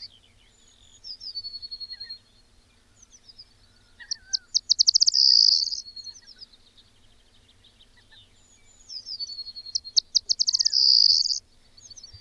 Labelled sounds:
Corn Bunting (Emberiza calandra)
- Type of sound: song